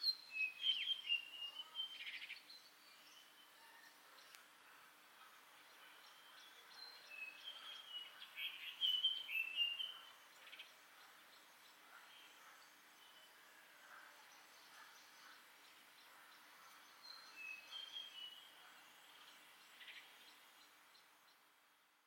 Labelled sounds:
Brown-throated Wattle-eye (Platysteira cyanea)
- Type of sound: song
- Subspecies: cyanea
- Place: Quartier Hippodrome, Yaoundé, Cameroon
- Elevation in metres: 700
- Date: 2015-10-18 14:30